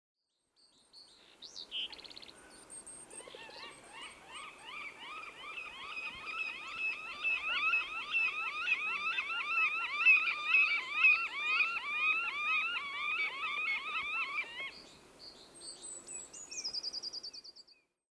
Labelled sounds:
Northern Goshawk (Accipiter gentilis)
- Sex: female, male
- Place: Ringsaker, Hedmark, Norway
- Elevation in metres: 240
- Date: 2018-03-12 13:27